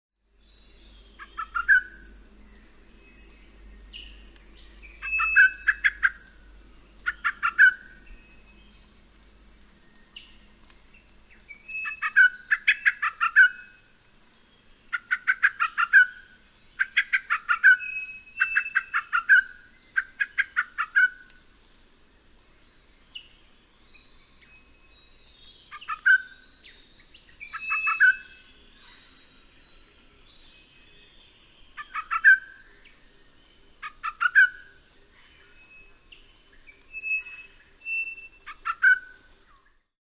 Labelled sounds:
Little Greenbul (Eurillas virens)
- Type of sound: call
- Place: Mabira forest, Uganda
- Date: 2022-06-13 08:00